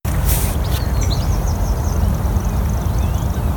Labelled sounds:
Common Grasshopper Warbler (Locustella naevia)
- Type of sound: song
- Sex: male
- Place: Great Britain (near Fareham), Hampshire, England, United Kingdom
- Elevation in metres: 0
- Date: 2018-08-02